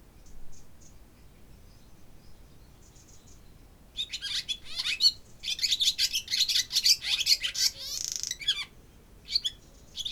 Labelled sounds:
Barn Swallow (Hirundo rustica)
- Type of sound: call